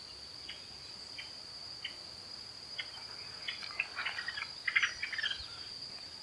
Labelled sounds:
Rusty-fronted Tody-Flycatcher (Poecilotriccus latirostris)
- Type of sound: song
- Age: adult
- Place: Taquaral de Goiás, Taquaral de Goiás, Goiás, Brazil
- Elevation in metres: 750
- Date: 2022-01-27 7:02